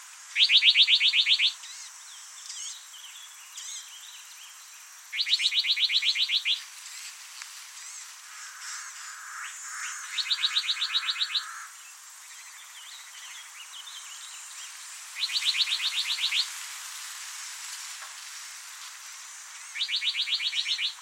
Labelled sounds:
Mangrove Vireo (Vireo pallens)
- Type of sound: call
- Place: Las Coloradas Rd, Yucatan, Mexico
- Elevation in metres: 10
- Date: 2016-08-19 07:30